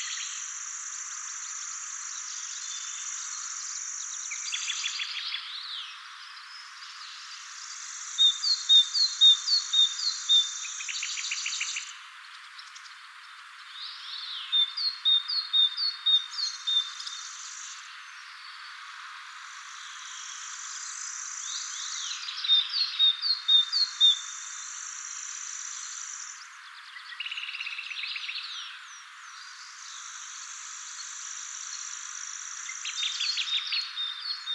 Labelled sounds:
Lanceolated Warbler (Locustella lanceolata)
- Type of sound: song